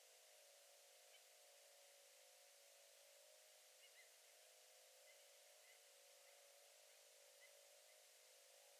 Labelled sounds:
Black-winged Stilt (Himantopus himantopus)
- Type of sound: flight call, nocturnal flight call
- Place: Sainte-Feyre, Creuse, Nouvelle-Aquitaine, France
- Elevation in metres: 440
- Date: 2020-04-07 01:28
- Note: Preneur d'avis pour ce son : Échasse blanche (Himantopus himantopus) ?